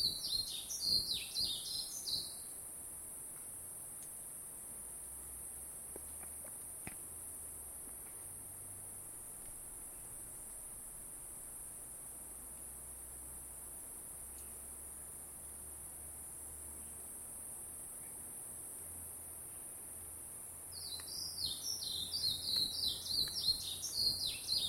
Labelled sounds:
Rose-bellied Bunting (Passerina rositae)
- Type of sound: song